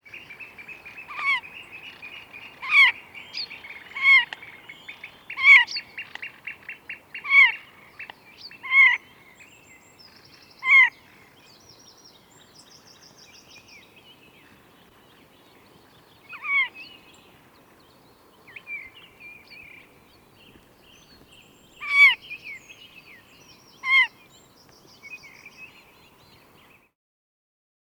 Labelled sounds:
Horned Grebe (Podiceps auritus)
- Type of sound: call
- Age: adult
- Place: Highland, Scotland, United Kingdom
- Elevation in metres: 220
- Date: 1993-04-10 06:30